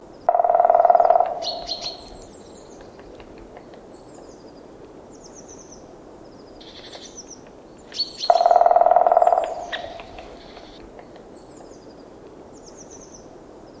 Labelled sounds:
Grey-headed Woodpecker (Picus canus)
- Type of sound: drumming
- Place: Joutsa, Joutsa, Central Finland, Finland
- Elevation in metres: 170
- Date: 2008-03-09 07:00